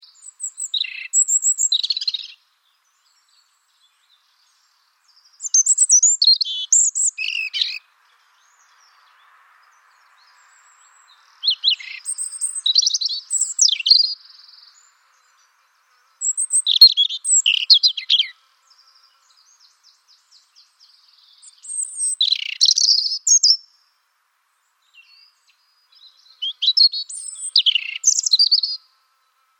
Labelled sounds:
European Robin (Erithacus rubecula)
- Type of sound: song
- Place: L'Anoia (near El Bruc), Barcelona, Catalonia, Spain
- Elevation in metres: 650
- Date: 2014-04-05 09:36